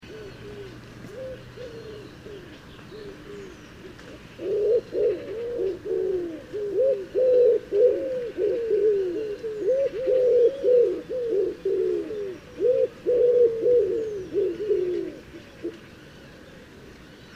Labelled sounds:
Common Wood Pigeon (Columba palumbus)
- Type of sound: song
- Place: Estany d'Ivars-Vilasana, El Pla d'Urgell, Catalunya, Spain
- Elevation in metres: 240
- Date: 2020-09-02 09:15